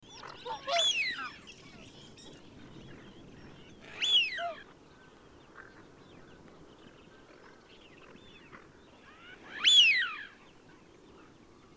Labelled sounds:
Eurasian Wigeon (Mareca penelope)
- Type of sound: Song
- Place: Mývatn, Iceland
- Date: 2011-05-31 06:37